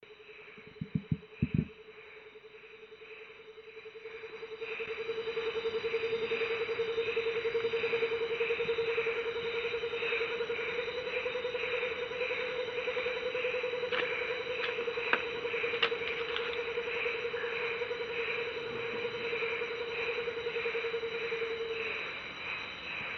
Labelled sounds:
White-fronted Scops Owl (Otus sagittatus)
- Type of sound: song
- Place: Kaeng Krachan National Park, Ban Krang, KM 15-18, Phetchaburi, Thailand
- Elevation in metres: 320
- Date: 2015-02-02 05:30